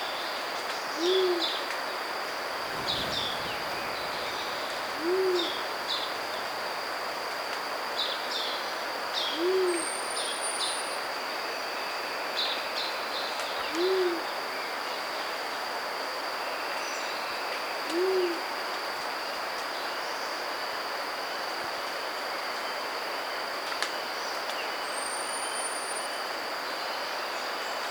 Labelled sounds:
Banded Fruit Dove (Ptilinopus cinctus)
- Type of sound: song
- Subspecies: ottonis
- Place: Mt Waiwuli near Letwurung, East Babar, Maluku Barat Daya, Maluku, Indonesia
- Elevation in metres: 240
- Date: 2011-08-12 10:00